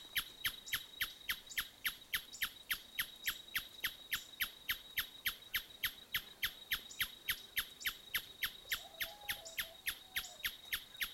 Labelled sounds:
Diamantina Tapaculo (Scytalopus diamantinensis)
- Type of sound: song
- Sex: male
- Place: rio Paraguacu at KM270 on BA-142, Barra da Estiva, Bahia, Brazil
- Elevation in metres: 1083
- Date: 2012-07-21 06:18
- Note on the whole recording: Distance to mic. 4m. Middle of long typical song phrase (cut due to road noise at start and end). Different individual from others recorded at this site